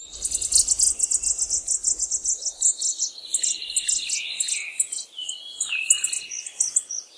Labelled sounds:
Little Bunting (Emberiza pusilla)
- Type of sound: call
- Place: Kuusamo, Koillismaa, Northern Ostrobothnia, Finland
- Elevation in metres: 260
- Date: 2008-06-03 07:00